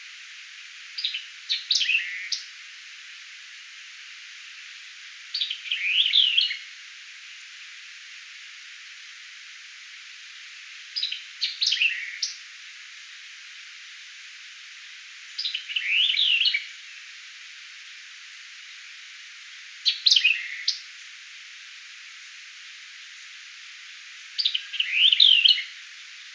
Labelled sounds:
White-eyed Vireo (Vireo griseus)
- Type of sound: song
- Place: Pedernales Falls State Park Nature Trail, Blanco County, Texas, United States
- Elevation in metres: 280
- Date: 2013-03-24 12:00
- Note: recorded at a distance high pass filtered to reduce white noise